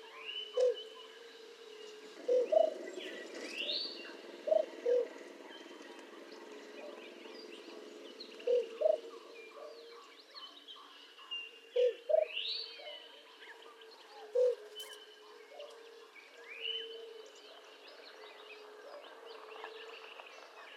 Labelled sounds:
Russet-crowned Motmot (Momotus mexicanus)
- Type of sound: call